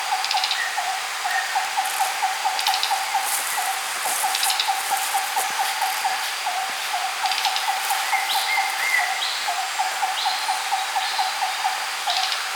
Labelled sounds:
Mugimaki Flycatcher (Ficedula mugimaki)
- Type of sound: Call
- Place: Crocker Range, Sabah, Malaysia
- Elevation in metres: 1400
- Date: 2019-02-24 06:57